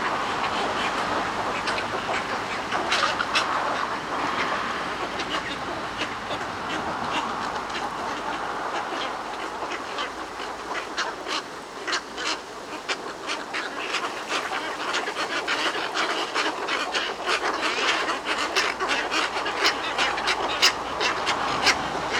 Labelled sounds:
Western Cattle Egret (Bubulcus ibis)